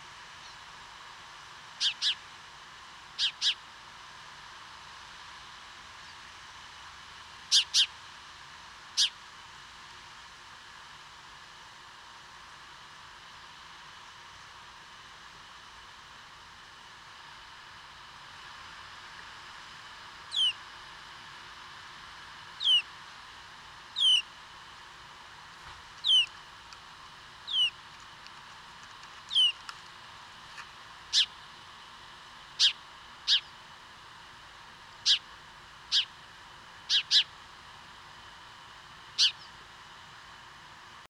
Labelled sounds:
House Sparrow (Passer domesticus)
- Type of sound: call